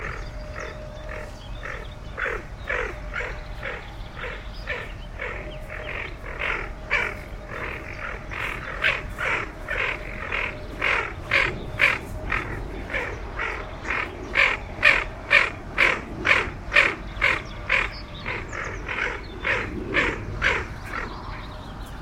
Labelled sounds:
Tufted Duck (Aythya fuligula)
- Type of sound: call
- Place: Main-Kinzig-Kreis (near Flörsbachtal), Darmstadt, Hessen, Germany
- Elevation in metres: 280
- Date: 2015-05-16 17:30
- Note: ca. 10 bis 20 Reiherenten in einem kleinen Teich